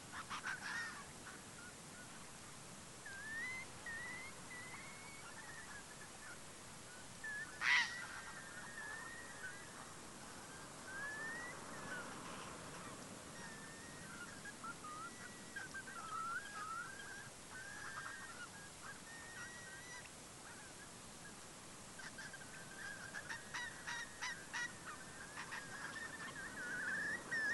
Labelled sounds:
Eurasian Whimbrel (Numenius phaeopus)
- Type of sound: chatter